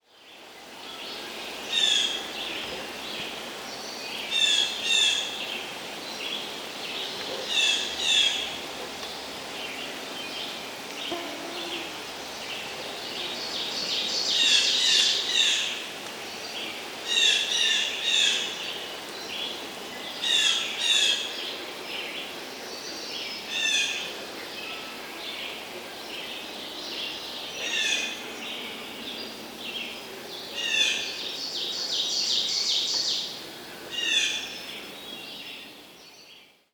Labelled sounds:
Blue Jay (Cyanocitta cristata)
- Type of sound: call
- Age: adult
- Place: Brownfield Bog WMA, Oxford Co., Maine, United States
- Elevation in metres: 120
- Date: 2017-06-11 5:00